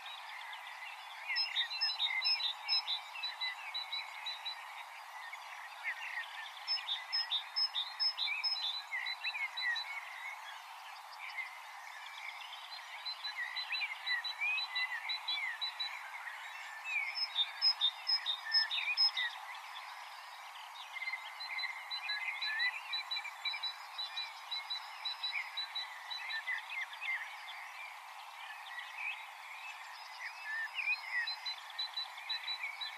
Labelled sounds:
Great Tit (Parus major)
- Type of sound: song